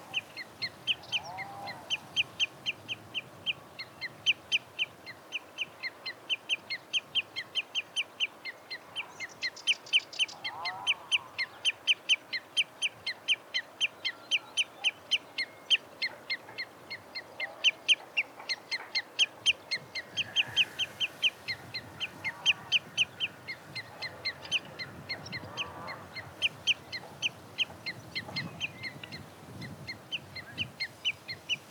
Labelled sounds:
Common Redshank (Tringa totanus)
- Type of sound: call